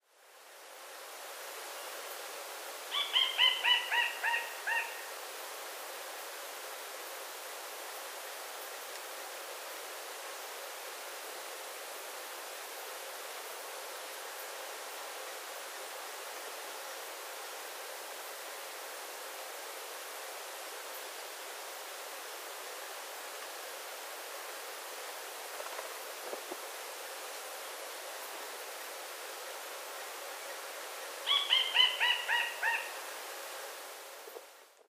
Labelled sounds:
Spot-tailed Sparrowhawk (Accipiter trinotatus)
- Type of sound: call
- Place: Gunung Rorekautimbu, Central Sulawesi, Indonesia
- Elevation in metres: 1700
- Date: 2012-06-04 09:00